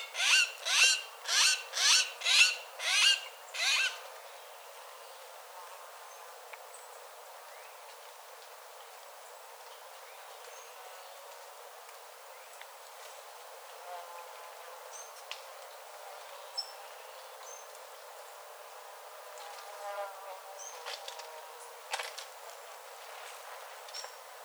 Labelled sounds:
Southern Mountain Cacique (Cacicus chrysonotus)
- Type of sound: call